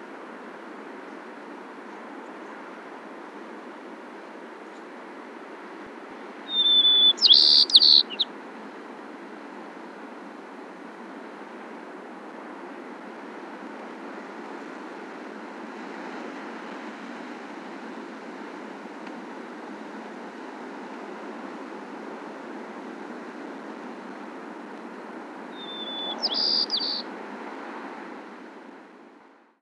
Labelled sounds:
White-crowned Sparrow (Zonotrichia leucophrys)
- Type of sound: song